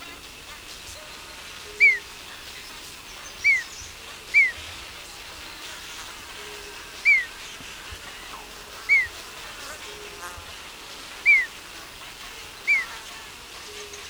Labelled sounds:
Santa Marta Bush Tyrant (Myiotheretes pernix)
- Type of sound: song